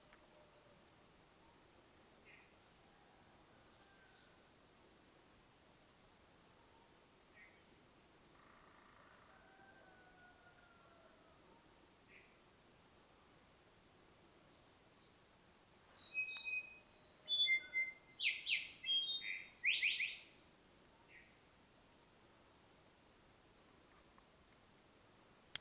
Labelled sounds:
Slate-colored Solitaire (Myadestes unicolor)